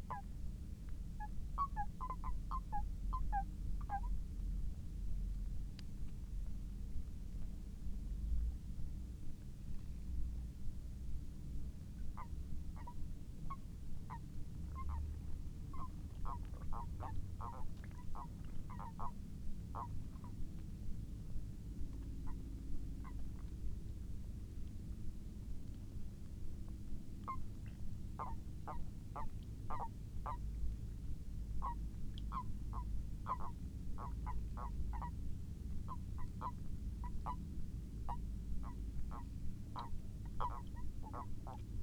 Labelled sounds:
Common Toad (Bufo bufo)
- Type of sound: advertisement call